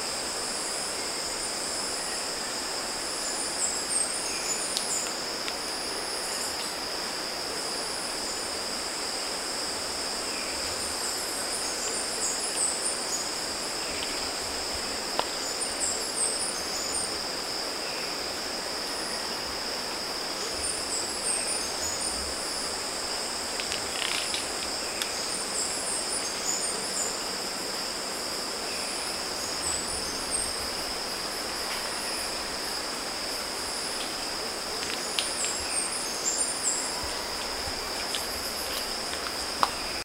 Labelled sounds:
Red-capped Manakin (Ceratopipra mentalis)
- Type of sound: song
- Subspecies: ignifera
- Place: Los Cusingos, Alexander Skutch Farm, Costa Rica
- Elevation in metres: 500
- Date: 2012-07-07
- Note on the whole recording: Male following a female round